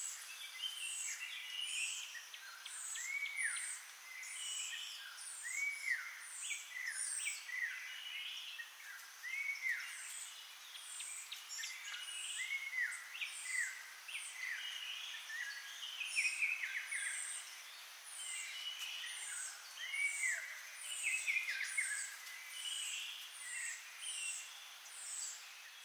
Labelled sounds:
White-eyed Slaty Flycatcher (Melaenornis fischeri)
- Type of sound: begging call